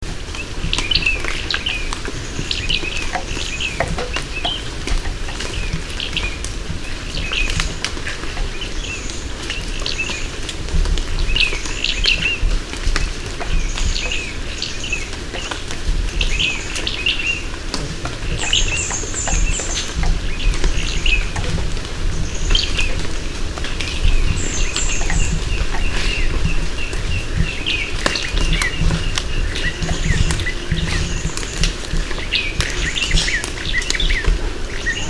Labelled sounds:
Brown Bullfinch (Pyrrhula nipalensis)
- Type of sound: song
- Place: Yingkiong, Arunachal Pradesh, India
- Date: 2006-03-23